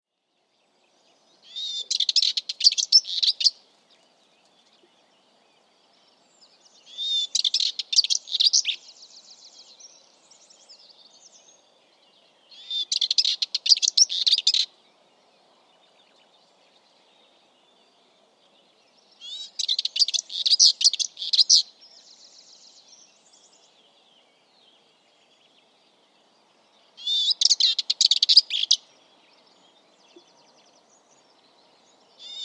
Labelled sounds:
Western Subalpine Warbler (Curruca iberiae)
- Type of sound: song
- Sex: male
- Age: adult
- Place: As Olgas, Vilarello, Vilardevós, Galicia, Spain
- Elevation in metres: 600
- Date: 2022-05-14 10:00